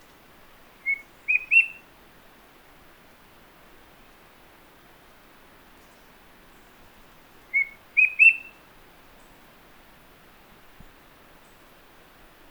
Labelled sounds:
Urrao Antpitta (Grallaria urraoensis)
- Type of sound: song